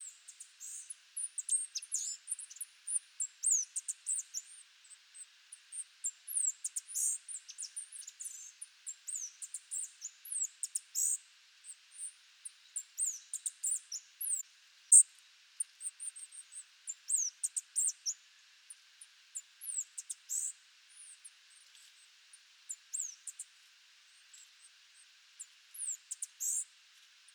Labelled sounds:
Green-striped Brushfinch (Arremon virenticeps)
- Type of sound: song
- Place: Magdalena Contreras (near Ciudad de México), Ciudad de México, Mexico
- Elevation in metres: 2600
- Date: 2023-02-09 08:26